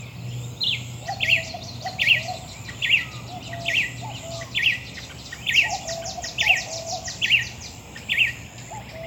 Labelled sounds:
White-gaped Honeyeater (Stomiopera unicolor)
- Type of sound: song
- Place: Charles Darwin University, Darwin Municipality, Northern Territory, Australia
- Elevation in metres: 10
- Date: 2021-05-05 06:33